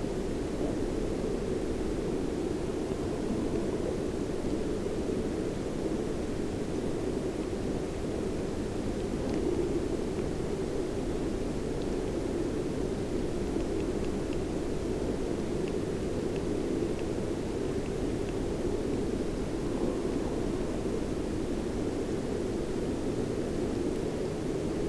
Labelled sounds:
Ural Owl (Strix uralensis)